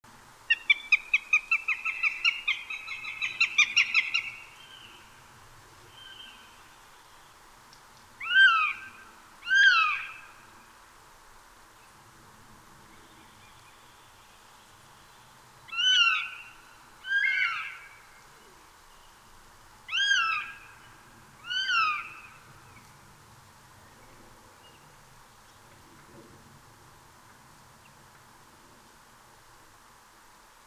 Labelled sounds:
Eurasian Jay (Garrulus glandarius)
- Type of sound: call, distraction call
- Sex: male
- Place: Gmina Leszno (near Leszno), warszawski zachodni, mazowieckie, Poland
- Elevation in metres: 90
- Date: 2016-03-30 14:00
- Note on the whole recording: Male of Jay on the beginning calling with alarm call of Goshawk, after calling of real Goshawk female but with different type of cal (begging call for food) Jay duplicate this call